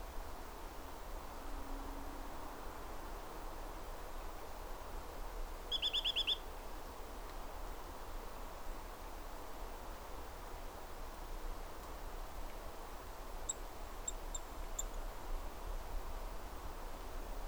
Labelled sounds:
Eurasian Nuthatch (Sitta europaea)
- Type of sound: call